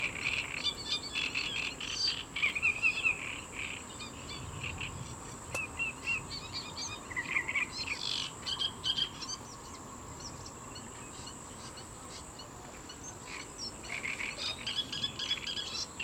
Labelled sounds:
Great Reed Warbler (Acrocephalus arundinaceus)
- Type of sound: song
- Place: Bassa de les Olles, Parc Natural del Delta de l'Ebre, Tarragona, Catalonia, Spain
- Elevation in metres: 0
- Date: 2022-07-06 12:00